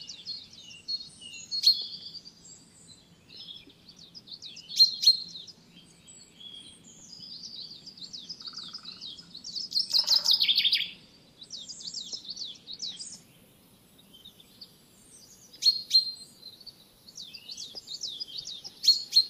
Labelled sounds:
Common Chaffinch (Fringilla coelebs)